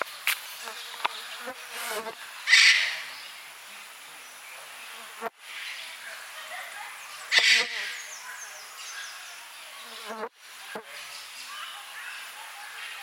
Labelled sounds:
Eclectus Parrot (Eclectus roratus)
- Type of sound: call
- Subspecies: solomonensis
- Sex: male
- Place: New Britain, West New Britain Province, Papua New Guinea
- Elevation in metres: 10
- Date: 2019-09-16 18:00
- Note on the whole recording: Calls from three males. There is also a Red-knobbed Imperial Pigeon in the same tree